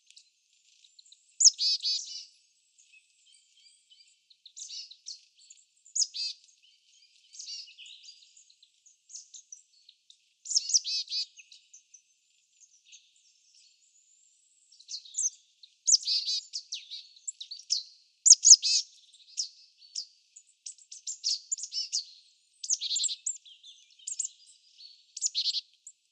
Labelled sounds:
Marsh Tit (Poecile palustris)
- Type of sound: call